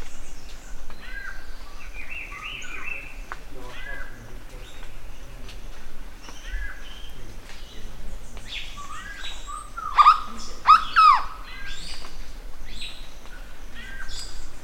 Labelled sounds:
Hooded Berryeater (Carpornis cucullata)
- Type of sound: song